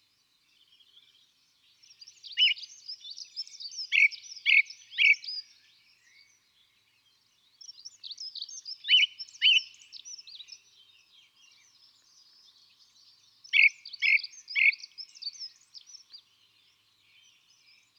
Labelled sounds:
Ring Ouzel (Turdus torquatus)